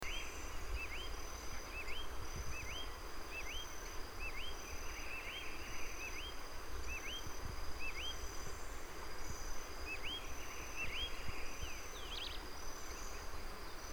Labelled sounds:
Green-backed Becard (Pachyramphus viridis)
- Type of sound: song
- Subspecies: viridis
- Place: Forestal Belga (Cruce Caballero), San Pedro, Misiones, Argentina
- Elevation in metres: 420
- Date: 2019-10-18 10:00
- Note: BLL533-39 "AVES ARGENTINAS/AOP Inventario Fauna"